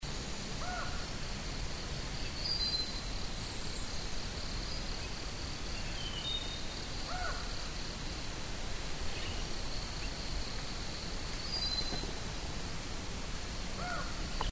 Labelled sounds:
Spot-tailed Sparrowhawk (Accipiter trinotatus)
- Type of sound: single note calls
- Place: Sulawesi; Lore Lindu NP, above Anaso, Indonesia
- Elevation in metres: 1900
- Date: 2011-08-10 07:05
- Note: confirmed by sighting